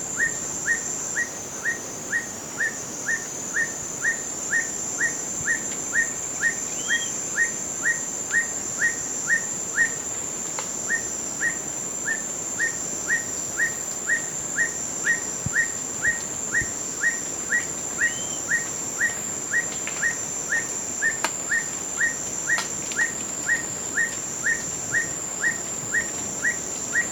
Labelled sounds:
Black Bushbird (Neoctantes niger)
- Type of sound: song